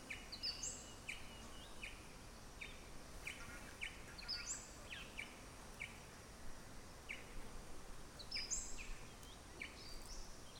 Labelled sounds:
Common Cicadabird (Edolisoma tenuirostre)
- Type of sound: call